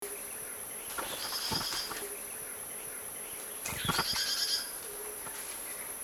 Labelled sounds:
Blue-mantled Crested Flycatcher (Trochocercus cyanomelas)
- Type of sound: call
- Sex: male
- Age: adult
- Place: Nykaweri Forest, Narok County, Kenya
- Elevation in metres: 1800
- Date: 2017-11-30 10:30
- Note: Some editing of muffled sounds between repetitions. Interval maintained